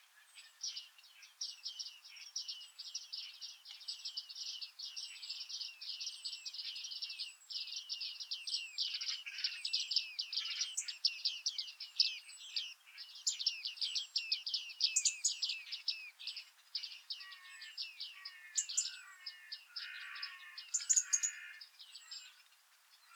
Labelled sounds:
Bearded Reedling (Panurus biarmicus)
- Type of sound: call
- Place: Bernissart, Hainaut, Wallonie, Belgium
- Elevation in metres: 20
- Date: 2017-11-03 09:30